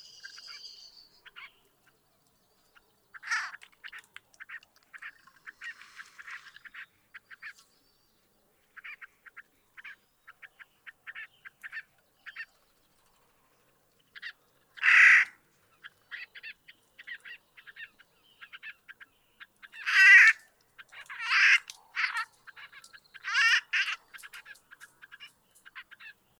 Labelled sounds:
Clark's Nutcracker (Nucifraga columbiana)
- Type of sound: call